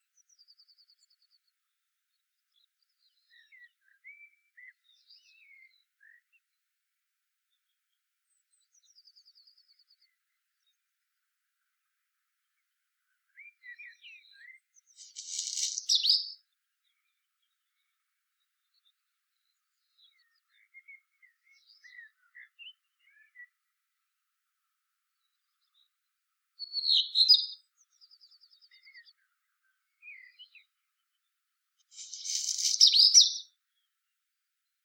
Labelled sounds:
Black Redstart (Phoenicurus ochruros)
- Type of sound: song